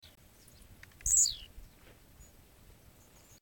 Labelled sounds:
Blue-black Grassquit (Volatinia jacarina)
- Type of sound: song
- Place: Serra Grande-Pão de Açúcar-alagoas-Brasil, Brazil
- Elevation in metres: 200
- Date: 2012-07-09 09:30
- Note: Pe da serra